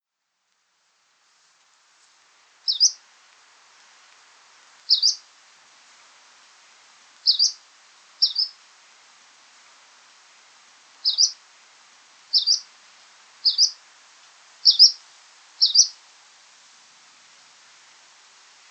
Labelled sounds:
Hume's Leaf Warbler (Phylloscopus humei)
- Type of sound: call
- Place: Sint-Oedenrode, Meierijstad, Noord-Brabant, Netherlands
- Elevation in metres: 10
- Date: 2018-11-18 13:47